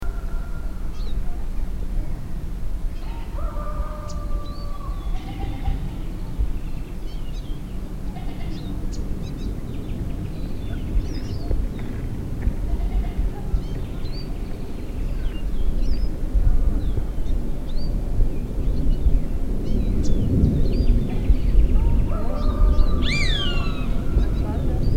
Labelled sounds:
Lesser Goldfinch (Spinus psaltria)
- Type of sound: song
- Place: Tena, Laguna de pedro palo, Cundinamarca, Colombia
- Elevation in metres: 1900
- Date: 2009-09-26 09:00